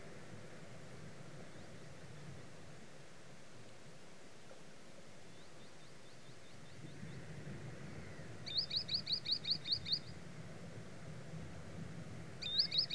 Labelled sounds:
Green Sandpiper (Tringa ochropus)
- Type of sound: nocturnal flight call
- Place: Barleycove, County Cork, Ireland
- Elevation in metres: 0
- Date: 2022-08-05 04:30